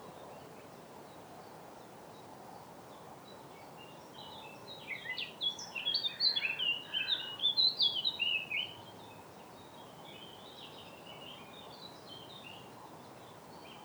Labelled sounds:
Eurasian Blackcap (Sylvia atricapilla)
- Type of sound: song